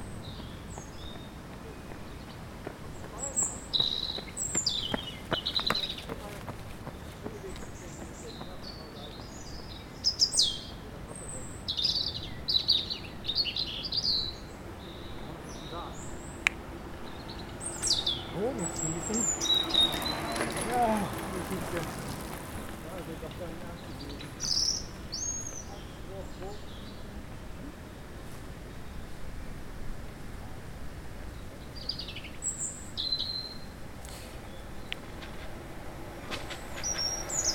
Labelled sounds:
European Robin (Erithacus rubecula)
- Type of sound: song